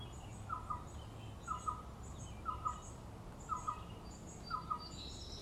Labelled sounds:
Black-billed Cuckoo (Coccyzus erythropthalmus)
- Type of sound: song
- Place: Mahoosuc Land Trust Valentine Farm Conservation Center (near Bethel), Oxford County, Maine, United States
- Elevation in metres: 220
- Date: 2019-07-25 05:40